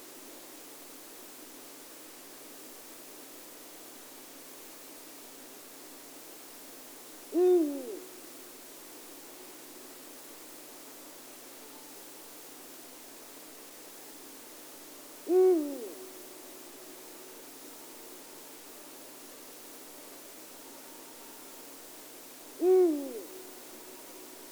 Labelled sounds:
Eurasian Eagle-Owl (Bubo bubo)
- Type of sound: song